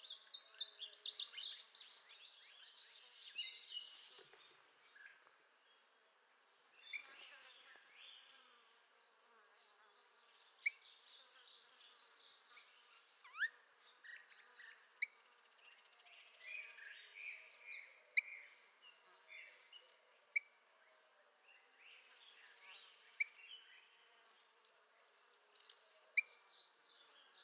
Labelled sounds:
Yellow Grosbeak (Pheucticus chrysopeplus)